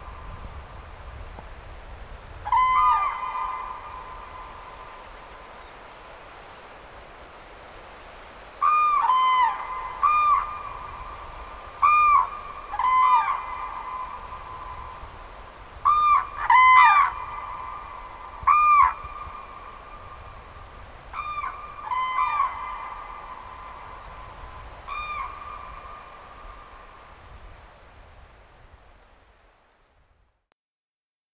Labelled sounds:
Common Crane (Grus grus)